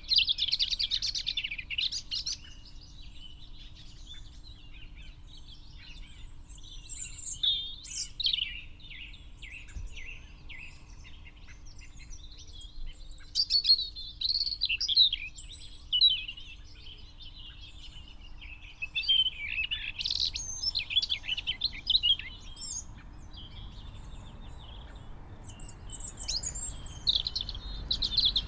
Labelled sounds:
European Robin (Erithacus rubecula)
- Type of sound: song